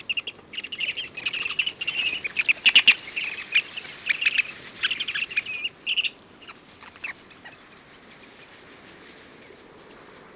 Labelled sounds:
Ruddy Turnstone (Arenaria interpres)
- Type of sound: flight call, rolled calls, short "kip"
- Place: Île-de-Sein, Finistère, Bretagne, France
- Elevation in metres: 0
- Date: 2020-09-07 08:00